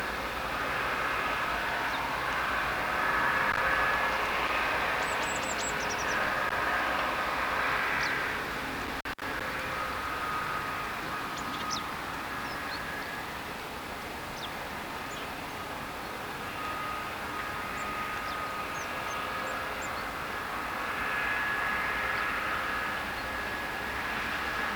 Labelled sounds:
Tawny Pipit (Anthus campestris)
- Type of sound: flight call
- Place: Davron, Yvelines, Île-de-France, France
- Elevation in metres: 110
- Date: 2021-09-01 09:00